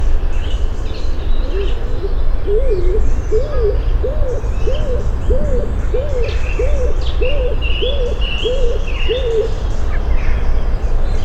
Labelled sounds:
Stock Dove (Columba oenas)
- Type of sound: song
- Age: adult
- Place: Wilden, Worcestershire, England, United Kingdom
- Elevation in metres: 30
- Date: 2023-02-11 08:00